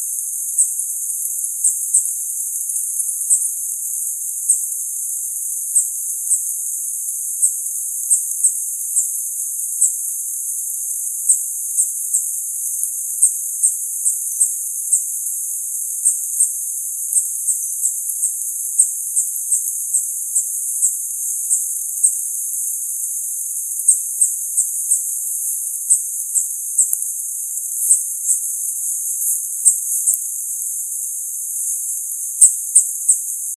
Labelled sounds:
Purple Honeycreeper (Cyanerpes caeruleus)
- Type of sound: call